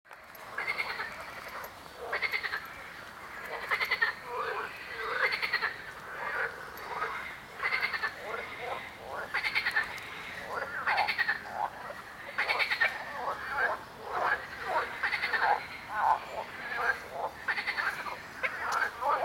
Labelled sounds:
Marsh Frog (Pelophylax ridibundus)
- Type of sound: advertisement call, territorial call
- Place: Slatina (near Sofia), Sofia, Sofia City Province, Bulgaria
- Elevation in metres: 500
- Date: 2016-05-09 17:00